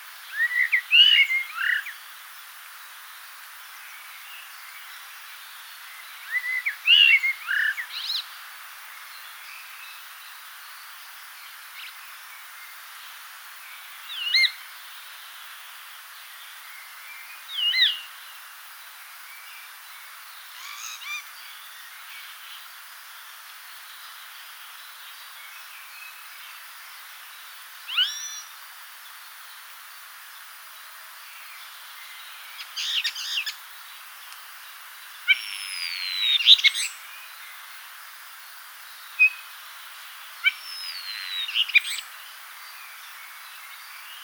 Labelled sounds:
Common Starling (Sturnus vulgaris)